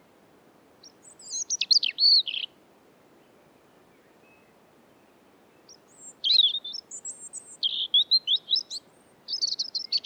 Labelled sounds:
European Robin (Erithacus rubecula)
- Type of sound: song